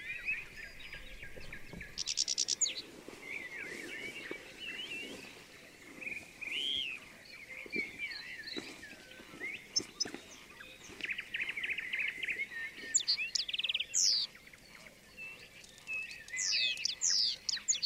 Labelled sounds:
Whinchat (Saxicola rubetra)